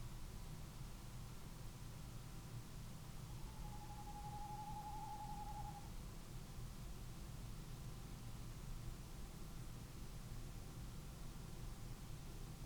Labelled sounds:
Tawny Owl (Strix aluco)